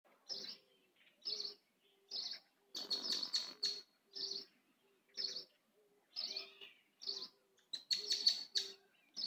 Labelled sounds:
Two-barred Warbler (Phylloscopus plumbeitarsus)
- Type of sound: call
- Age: adult
- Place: Shanghai, Shanghai, China
- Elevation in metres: 0
- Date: 2021-05-19 05:44